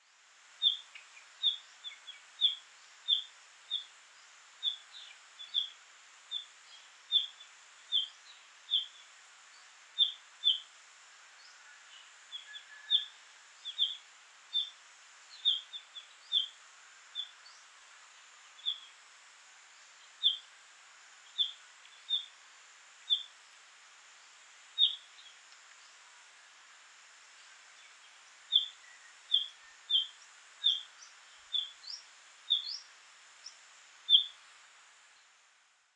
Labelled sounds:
Green-backed Flycatcher (Ficedula elisae)
- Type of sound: call
- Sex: female
- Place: Ban Nakeo, Vientiane Province, Laos
- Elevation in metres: 180
- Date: 2023-01-20 08:45